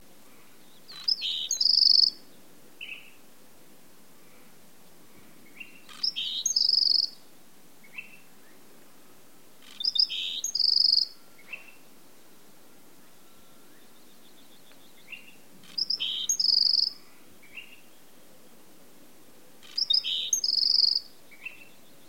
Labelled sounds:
Black-throated Sparrow (Amphispiza bilineata)
- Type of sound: song
- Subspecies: deserticola
- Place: Bill Williams River NWR, Arizona, United States
- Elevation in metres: 150
- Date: 2013-03-22 07:10
- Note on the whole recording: Male singing while patrolling his territory. Same bird as XC133969